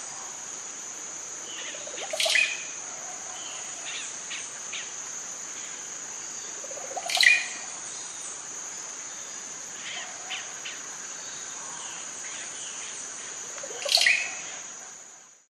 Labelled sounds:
Russet-backed Oropendola (Psarocolius angustifrons)
- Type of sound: song